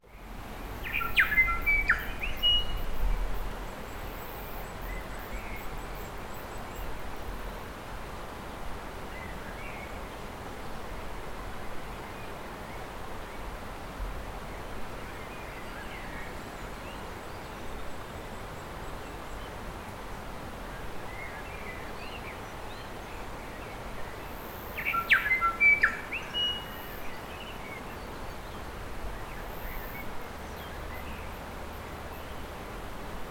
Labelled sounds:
New Zealand Bellbird (Anthornis melanura)
- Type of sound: song
- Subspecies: melanura
- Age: adult
- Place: North West Bay, Marlborough District, Marlborough, New Zealand
- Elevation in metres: 40
- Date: 2020-11-30 05:30
- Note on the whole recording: background small stream and multiple species